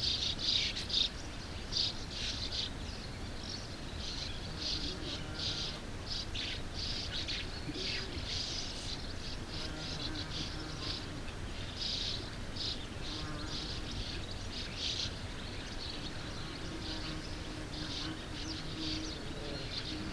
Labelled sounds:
Sand Martin (Riparia riparia)